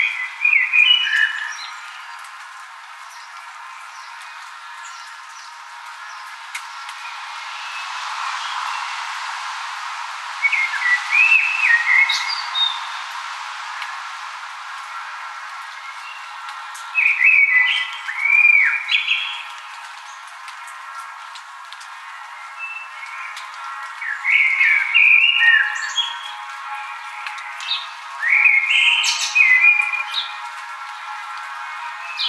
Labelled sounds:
Common Blackbird (Turdus merula)
- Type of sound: song